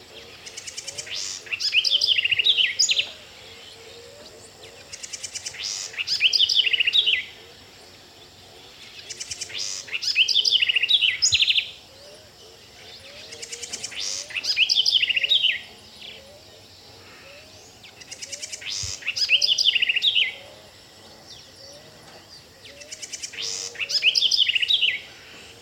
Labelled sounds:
House Wren (Troglodytes aedon)
- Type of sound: song
- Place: Saul, Arrondissement of St.-Laurent-du-Maroni, French Guiana
- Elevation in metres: 140
- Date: 2022-11-19 08:00